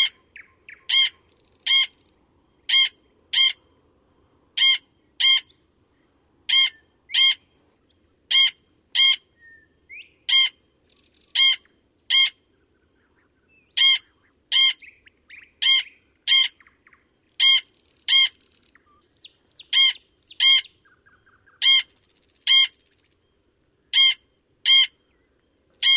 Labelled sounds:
Corn Crake (Crex crex)